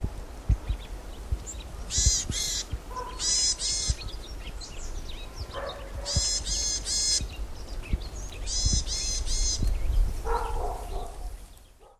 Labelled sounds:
Varied Tit (Sittiparus varius)
- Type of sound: call
- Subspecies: varius
- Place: ganghwa island, South Korea
- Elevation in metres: 60
- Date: 2012-01-15